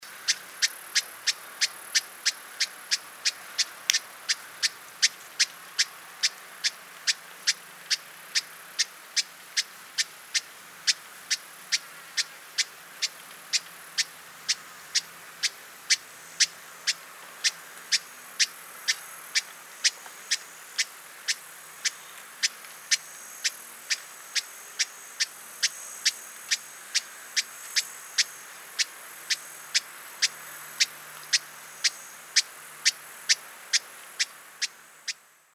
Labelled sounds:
Hooded Visorbearer (Augastes lumachella)
- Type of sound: call
- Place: Morro do Pai Inácio, Chapada Diamantina, Bahia, Brazil
- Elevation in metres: 1150
- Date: 2001-11-20 15:08
- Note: Same area. Natural calls by a male perched on a low bush